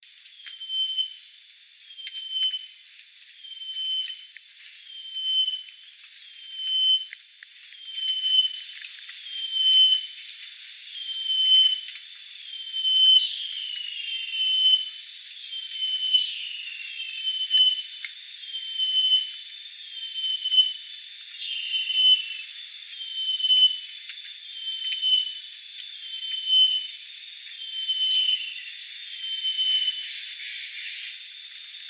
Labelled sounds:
Black-headed Tailorbird (Orthotomus nigriceps)
- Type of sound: song
- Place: PICOP, Bislig, Mindanao, Philippines
- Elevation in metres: 160
- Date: 2016-05-29 06:00